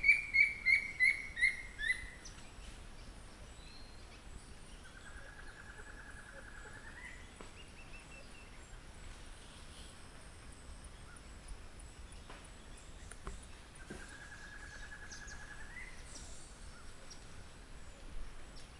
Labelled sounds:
Cocoa Woodcreeper (Xiphorhynchus susurrans)
- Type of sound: song